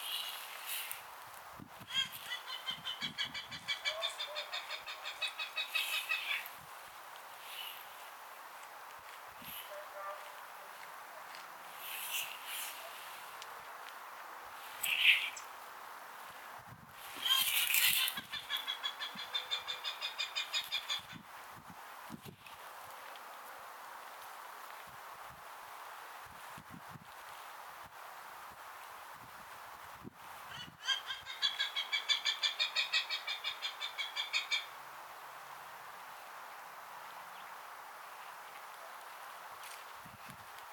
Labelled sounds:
Cooper's Hawk (Accipiter cooperii)
- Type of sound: alarm call